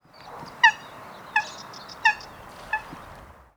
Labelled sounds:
Eurasian Coot (Fulica atra)
- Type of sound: call
- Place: Luz de Tavira, Tavira, Faro, Portugal
- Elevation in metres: 0
- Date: 2023-01-19 17:46